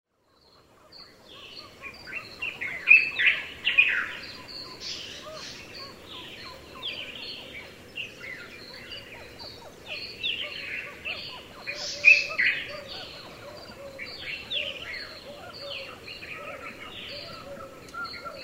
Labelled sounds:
White-spectacled Bulbul (Pycnonotus xanthopygos)
- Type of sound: song
- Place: Ayn Hamran, Dhofar, Oman
- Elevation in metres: 90
- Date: 2014-01-07 05:31